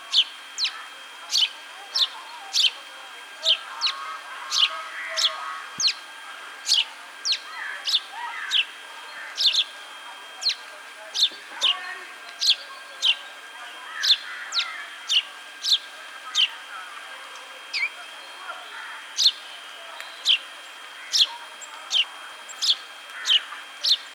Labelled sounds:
House Sparrow (Passer domesticus)
- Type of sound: call